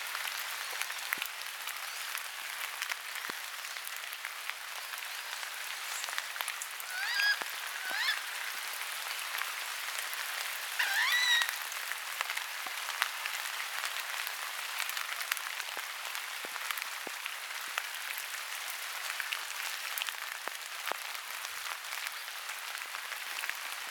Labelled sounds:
Wood Duck (Aix sponsa)
- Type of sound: call